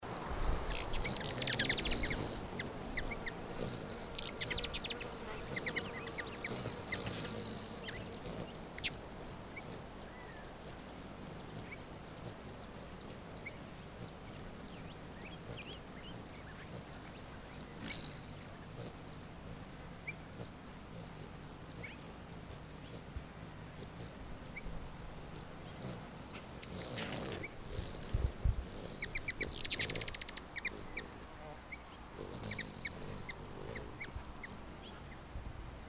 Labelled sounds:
Black-chinned Hummingbird (Archilochus alexandri)
- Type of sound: call, interaction calls
- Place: Portal, Arizona, United States
- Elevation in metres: 1400
- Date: 2013-04-24 17:27
- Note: around a feeder